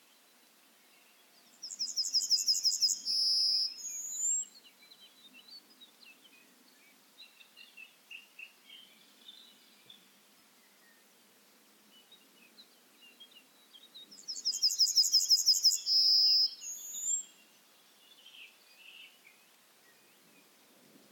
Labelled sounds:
Yellowhammer (Emberiza citrinella)
- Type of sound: song
- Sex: male
- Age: adult
- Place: Gmina Łabowa (near Barnowiec), Nowy Sącz County, Lesser Poland Voivodeship, Poland
- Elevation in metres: 850
- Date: 2022-06-04 13:00